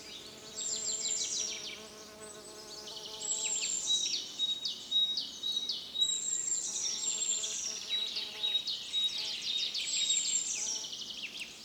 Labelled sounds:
Great Tit (Parus major)
- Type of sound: song